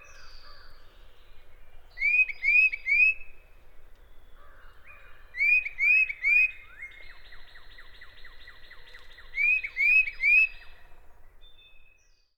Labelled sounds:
Tufted Titmouse (Baeolophus bicolor)
- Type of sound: song